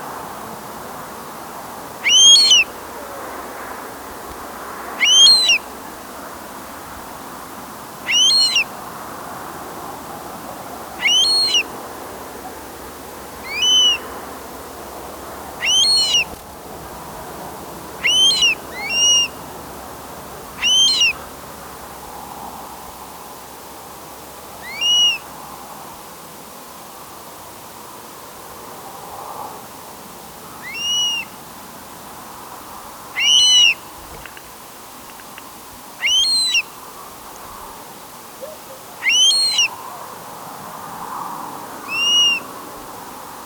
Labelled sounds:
Eurasian Stone-curlew (Burhinus oedicnemus)
- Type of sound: call